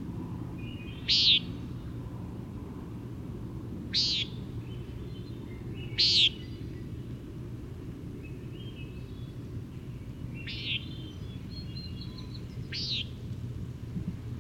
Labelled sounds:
Common Nighthawk (Chordeiles minor)